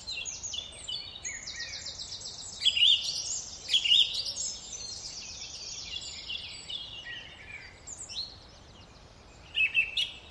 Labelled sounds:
Song Thrush (Turdus philomelos)
- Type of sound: song